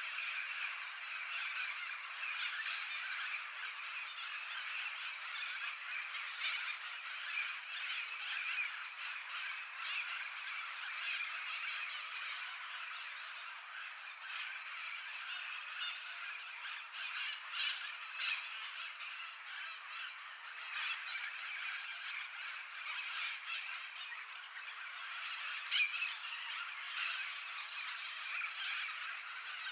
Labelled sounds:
Moss-backed Sparrow (Arremon dorbignii)
- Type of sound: song